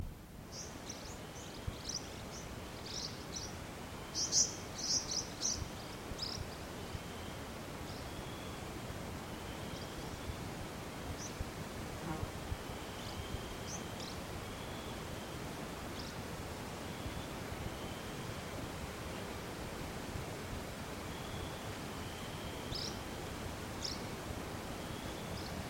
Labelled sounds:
Pale-footed Swallow (Orochelidon flavipes)
- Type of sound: flight call
- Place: 10 km SE La Azulita, Merida, Venezuela
- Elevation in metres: 2300
- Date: 1985-02-18